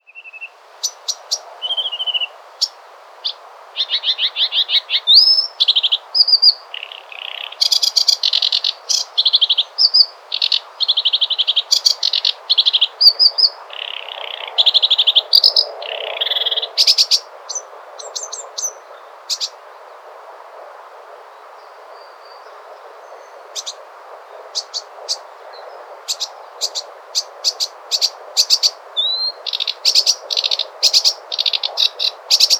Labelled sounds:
Sedge Warbler (Acrocephalus schoenobaenus)
- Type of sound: song
- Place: Laajalahti, Espoo, Uusimaa, Finland
- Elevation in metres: 0
- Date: 2017-06-19 10:23